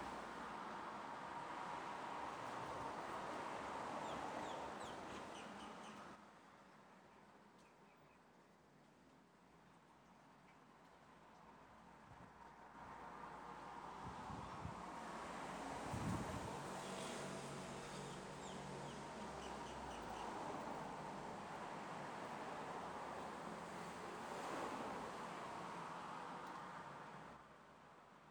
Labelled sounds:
Common Myna (Acridotheres tristis)
- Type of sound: song